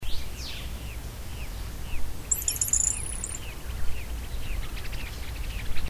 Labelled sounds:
Tufted Tit-Spinetail (Leptasthenura platensis)
- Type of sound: song
- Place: Aeropuerto de la ciudad de Catamarca, Catamarca, Argentina
- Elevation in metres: 200
- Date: 2012-04-25